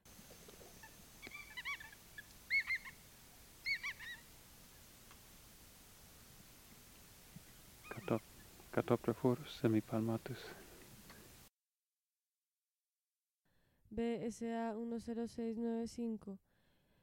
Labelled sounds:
Willet (Tringa semipalmata)
- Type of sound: song
- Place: Chocó, Bahía Solano, PNN Ensenada de Utría, al norte de Bahía Solano, Colombia
- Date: 1991-02-01